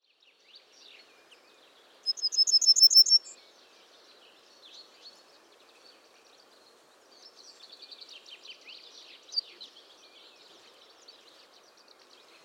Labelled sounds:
Yellowhammer (Emberiza citrinella)
- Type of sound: call, song
- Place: Uddel, Apeldoorn, Gelderland, Netherlands
- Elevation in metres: 70
- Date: 2021-02-23 8:50